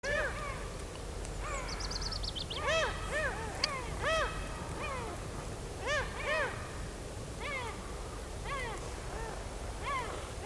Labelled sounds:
Black-tailed Gull (Larus crassirostris)
- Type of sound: flight call
- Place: Khasansky District, Primorsky Krai, Russian Federation
- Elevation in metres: 60
- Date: 2016-04-15 08:30